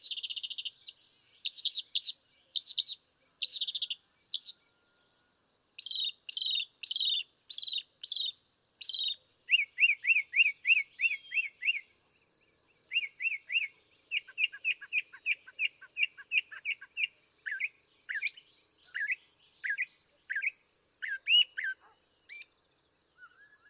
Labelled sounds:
Northern Mockingbird (Mimus polyglottos)